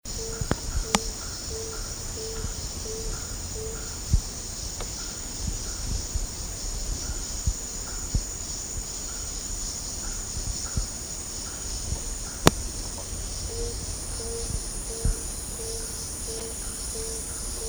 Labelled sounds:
Five-colored Barbet (Capito quinticolor)
- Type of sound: song
- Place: 30km SE San Lorenzo, Esmeraldas, Ecuador
- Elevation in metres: 120
- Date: 1997-07-25 16:40
- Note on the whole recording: Response to playback from a male about 35-40m up at road edge in recently cleared forest. Observed as it sang: bent forward with inflated head and neck, bill pointed down, barely open, tail not moving. This bird (and its mate) were collected (MECN, LSU)